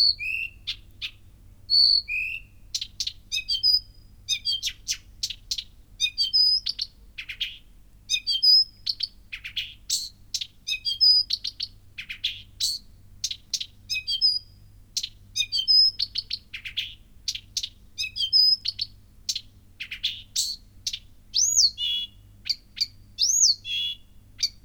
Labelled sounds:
Blyth's Reed Warbler (Acrocephalus dumetorum)